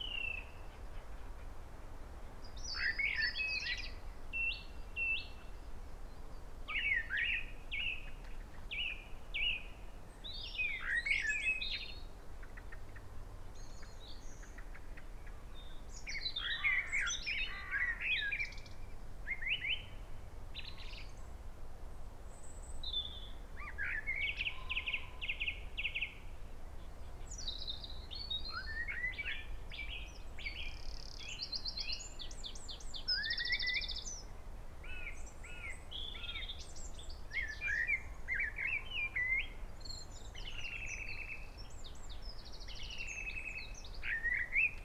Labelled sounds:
Common Blackbird (Turdus merula)
- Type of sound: song